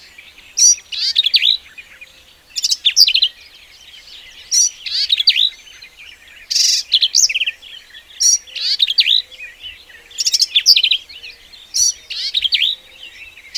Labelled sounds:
Black-capped Vireo (Vireo atricapilla)
- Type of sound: song